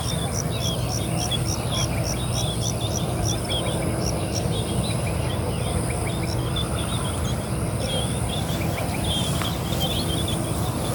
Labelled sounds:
Chestnut-breasted Mannikin (Lonchura castaneothorax)
- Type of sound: song
- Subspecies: castaneothorax
- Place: Charles Darwin University, Darwin Municipality, Northern Territory, Australia
- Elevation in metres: 10
- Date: 2021-04-22 07:16